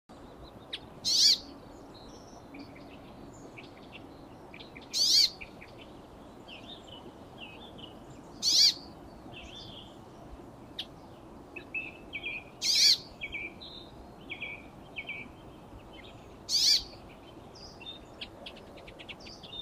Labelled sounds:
Brambling (Fringilla montifringilla)
- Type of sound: call
- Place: Dahme-Spreewald (near Heidesee), Brandenburg, Germany
- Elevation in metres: 40
- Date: 2018-04-05 07:14